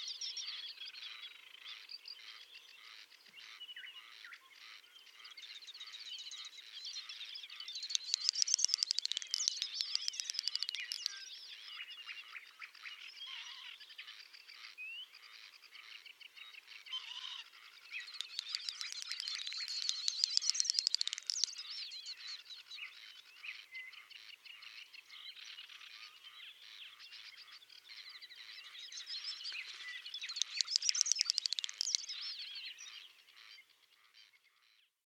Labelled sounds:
Great Snipe (Gallinago media)
- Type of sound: display